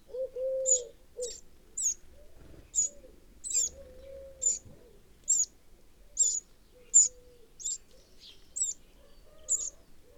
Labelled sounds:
Eurasian Wren (Troglodytes troglodytes)
- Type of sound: call